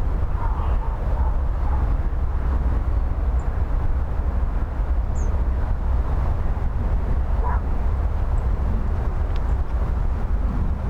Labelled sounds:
Olive-backed Pipit (Anthus hodgsoni)
- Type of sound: flight call
- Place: Fléron, Liège, Wallonie, Belgium
- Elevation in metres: 200
- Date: 2023-10-09 08:30
- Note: 1 call. Migrating bird